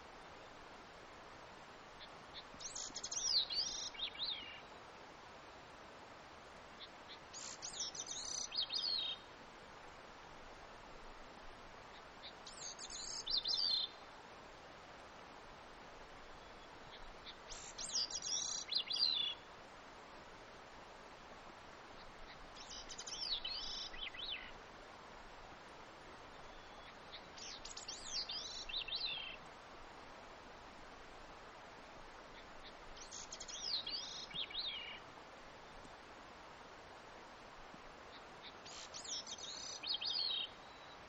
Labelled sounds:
Grey-cheeked Thrush (Catharus minimus)
- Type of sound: song